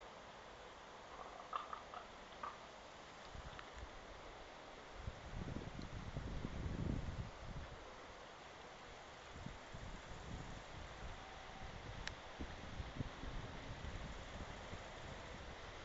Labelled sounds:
Northern Raven (Corvus corax)
- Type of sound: song
- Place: Morgaushskiy rayon, Chuvashia, Russian Federation
- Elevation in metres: 140
- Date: 2013-07-23 12:30